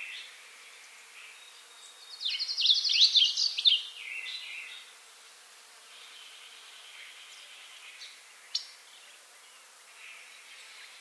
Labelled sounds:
Blue Grosbeak (Passerina caerulea)